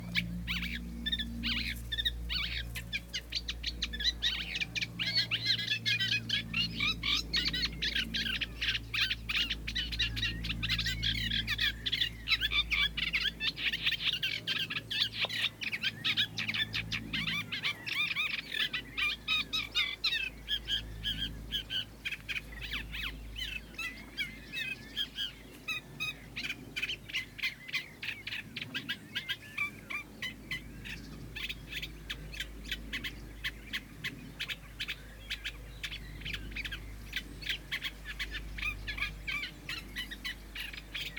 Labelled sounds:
Eurasian Reed Warbler (Acrocephalus scirpaceus)
- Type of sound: song
- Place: La Puye, Vienne, Poitou-Charentes, France
- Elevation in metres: 110
- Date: 2011-06-06 10:00